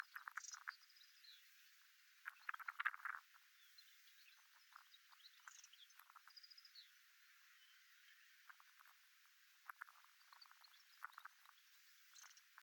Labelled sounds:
Moltoni's Warbler (Curruca subalpina)
- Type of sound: call
- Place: Gruissan, Aude, Occitanie, France
- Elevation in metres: 20
- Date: 2019-04-24 13:30